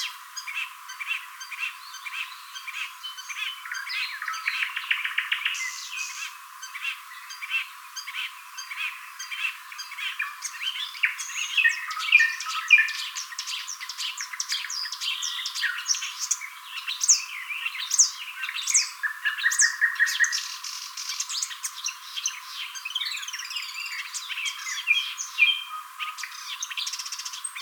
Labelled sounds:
Marsh Warbler (Acrocephalus palustris)